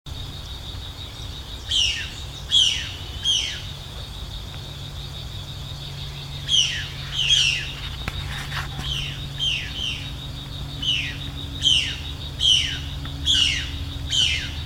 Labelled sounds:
Violaceous Jay (Cyanocorax violaceus)
- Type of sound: song
- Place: Puerto Lopez, Rio Humea (meta), Colombia
- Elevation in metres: 100
- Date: 2010-10-12 06:47